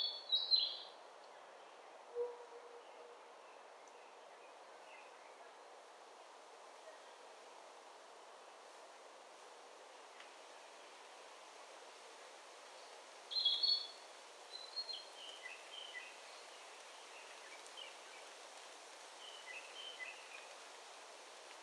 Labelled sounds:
Narcissus Flycatcher (Ficedula narcissina)
- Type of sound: song